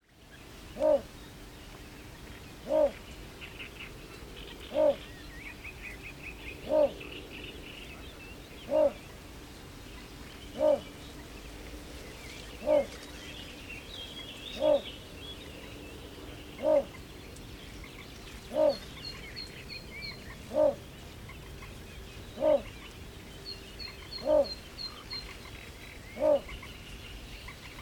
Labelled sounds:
Little Bittern (Ixobrychus minutus)
- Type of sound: song
- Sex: male
- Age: adult
- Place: Mantova, Provincia di Mantova, Lombardia, Italy
- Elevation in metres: 20
- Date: 2021-06-12 10:30